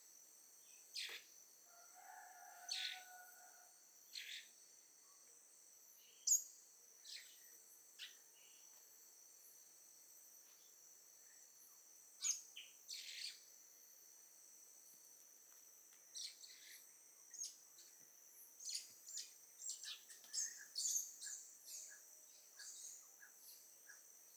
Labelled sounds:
Edwards's Fig Parrot (Psittaculirostris edwardsii)